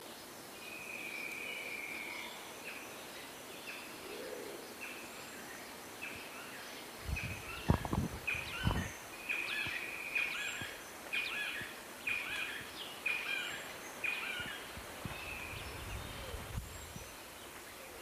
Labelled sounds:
Cinnamon-banded Kingfisher (Todiramphus australasia)
- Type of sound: call
- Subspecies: dammerianus
- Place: Wulur, Damar Island, Southwest Maluku, Indonesia
- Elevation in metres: 200
- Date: 2001-08-18 08:00